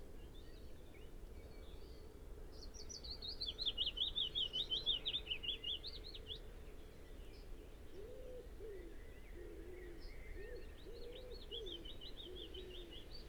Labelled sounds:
Willow Warbler (Phylloscopus trochilus)
- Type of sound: call, song
- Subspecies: trochilus
- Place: Ryedale District (near West Lutton), North Yorkshire, England, United Kingdom
- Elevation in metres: 100
- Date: 2022-05-21 08:49